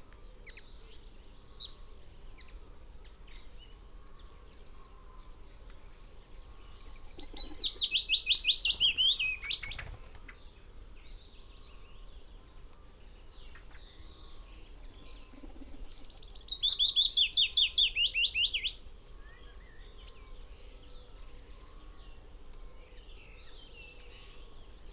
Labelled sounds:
Willow Warbler (Phylloscopus trochilus)
- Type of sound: song